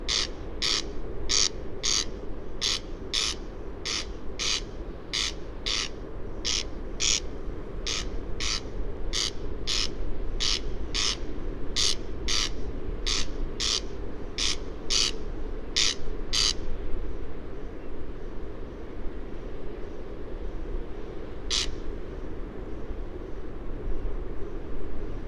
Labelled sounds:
Corn Crake (Crex crex)
- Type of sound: call
- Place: Tory Island, County Donegal, County Donegal, Ireland
- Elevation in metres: 10
- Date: 2021-06-06 13:00